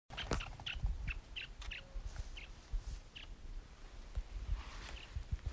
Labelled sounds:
Pectoral Sandpiper (Calidris melanotos)
- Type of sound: alarm call, call, flight call
- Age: juvenile
- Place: Lapa, Corvo, Açores, Portugal
- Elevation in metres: 300
- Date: 2020-10-27 16:30
- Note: A first-winter bird taking flight and calling in flight